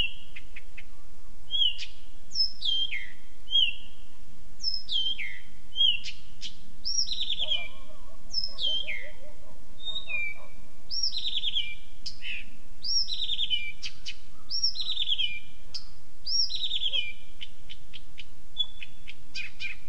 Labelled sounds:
Blyth's Reed Warbler (Acrocephalus dumetorum)
- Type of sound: song